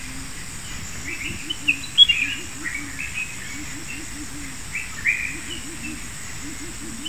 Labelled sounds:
Nilgiri Wood Pigeon (Columba elphinstonii)
- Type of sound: call
- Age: adult
- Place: Yevakapadi, Kodagu, Karnataka, India
- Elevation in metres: 1300
- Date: 2020-03-10 08:30
- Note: Seen and heard while guiding a birding client in Coorg/Kodagu, India